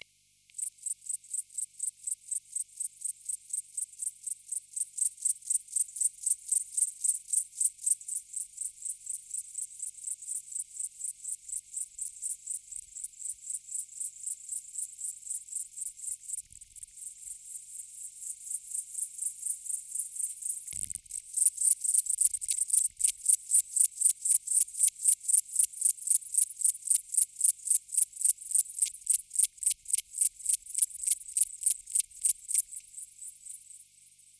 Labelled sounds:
Lucas' Dark Bush-cricket (Pholidoptera lucasi)
- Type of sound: calling song
- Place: Evia, Dirphys mountains near Katafigion, Greece
- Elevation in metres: 1180
- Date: 1986-07-09 01:00